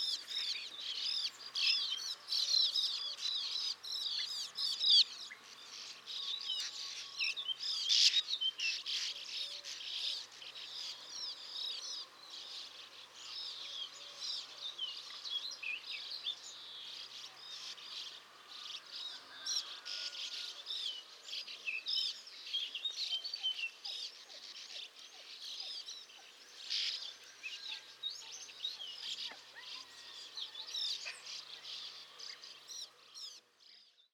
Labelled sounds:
Sand Martin (Riparia riparia)